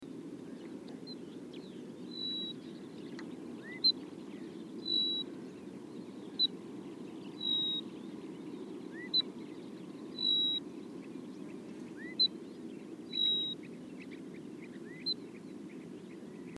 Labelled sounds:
Black-crowned Sparrow-Lark (Eremopterix nigriceps)
- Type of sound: song
- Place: Sohar Sun Farm, Oman
- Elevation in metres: 0
- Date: 2010-01-25 09:00